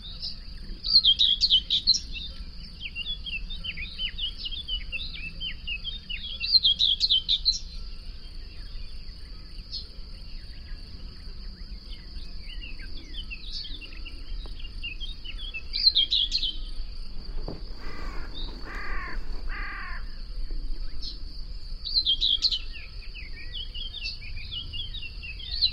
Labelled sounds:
Common Whitethroat (Curruca communis)
- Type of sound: song